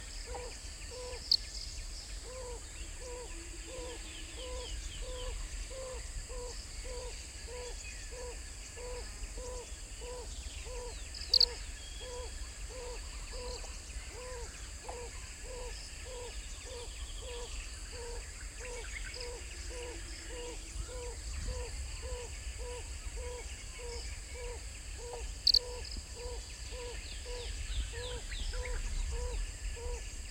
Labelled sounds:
Chestnut-breasted Malkoha (Phaenicophaeus curvirostris)
- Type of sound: call
- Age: adult
- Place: Huai Mae Phriang (near Huai Mae Priang), Kaeng Krachan District, Phetchaburi, Thailand
- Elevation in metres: 340
- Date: 2023-07-01 09:00
- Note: One of a pair calling out to its mate. The pair was building nest